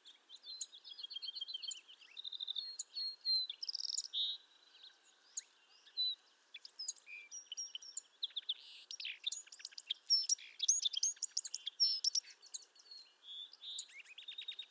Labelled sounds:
Song Sparrow (Melospiza melodia)
- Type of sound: song